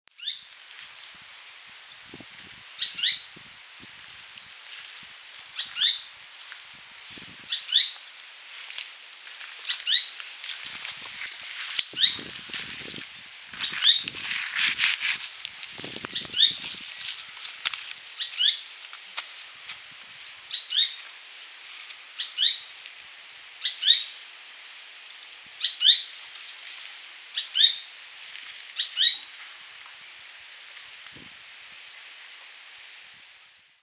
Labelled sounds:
Azara's Spinetail (Synallaxis azarae)
- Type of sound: call
- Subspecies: media
- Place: Tenerife, Valle del Cauca, Colombia
- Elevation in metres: 2800
- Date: 2020-11-16 10:00